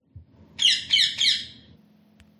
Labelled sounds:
Rose-ringed Parakeet (Psittacula krameri)
- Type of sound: call
- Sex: female
- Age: adult
- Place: San Giovanni in Fiore, Provincia di Cosenza, Calabria, Italy
- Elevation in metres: 1100
- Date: 2024-01-05 15:10